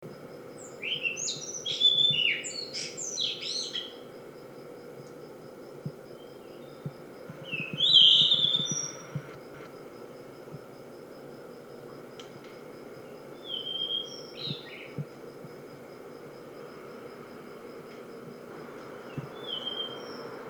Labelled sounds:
Blue Rock Thrush (Monticola solitarius)
- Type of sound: song
- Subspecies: philippensis
- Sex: male
- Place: Kunigami-son, Okinawa-ken, Japan
- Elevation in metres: 2
- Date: 2015-04-10 06:00